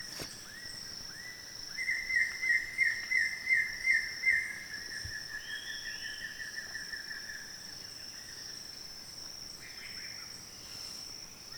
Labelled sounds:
Goeldi's Antbird (Percnostola goeldii)
- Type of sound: song
- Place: Bolivia
- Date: 2006-08-26
- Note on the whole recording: track goeldi